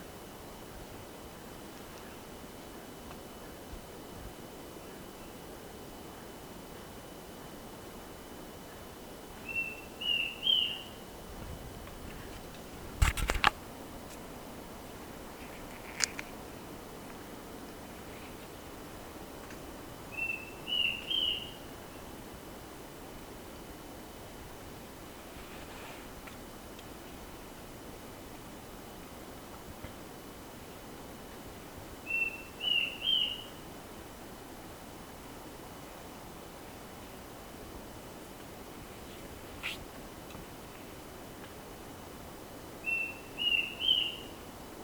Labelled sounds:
Cundinamarca Antpitta (Grallaria kaestneri)
- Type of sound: song